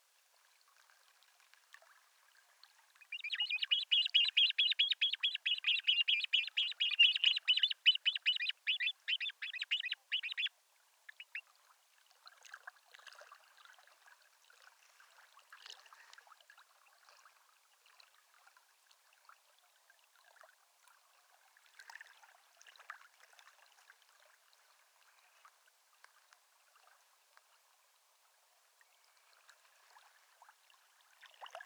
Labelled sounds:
Western Grebe (Aechmophorus occidentalis)